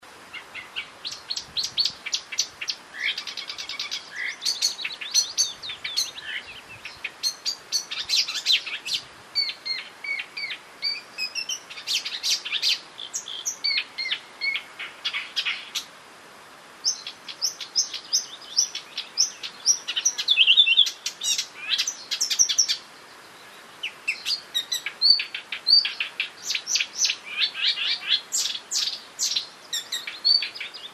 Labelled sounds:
Marsh Warbler (Acrocephalus palustris)
- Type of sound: song
- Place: Lindås, Hordaland, Norway
- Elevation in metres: 40
- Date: 2014-05-29 10:30